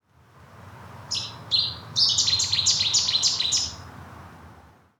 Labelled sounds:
Cetti's Warbler (Cettia cetti)
- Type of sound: song
- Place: Ribeira da Assêca - Ponte São Domingos, Tavira, Faro, Portugal
- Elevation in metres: 10
- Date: 2021-09-12 10:08